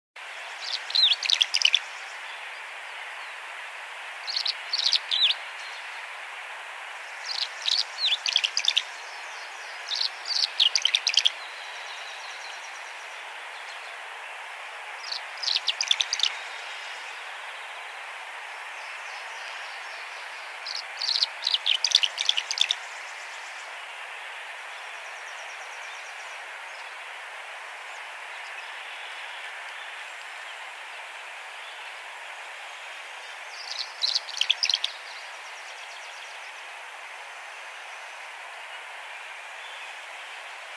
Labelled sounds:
Tree Swallow (Tachycineta bicolor)
- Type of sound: song
- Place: Morton Arboretum, DuPage County, Illinois, United States
- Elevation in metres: 220
- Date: 2016-04-23 07:58